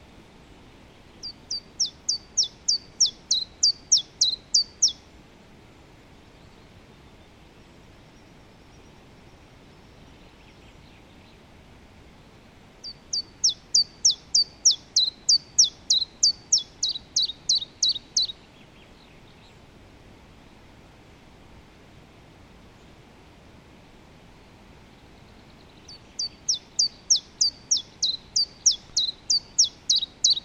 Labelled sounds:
Common Chiffchaff (Phylloscopus collybita)
- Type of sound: song
- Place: Klimpfjäll, Lappland, Sweden
- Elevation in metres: 600
- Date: 2017-06-04 04:30